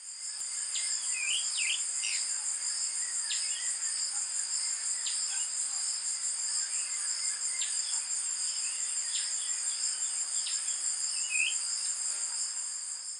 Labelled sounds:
Pale Flycatcher (Melaenornis pallidus)
- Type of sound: call
- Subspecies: pallidus
- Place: Kantène, Ziguinchor, Casamance, Senegal
- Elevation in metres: 20
- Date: 2019-07-03 19:00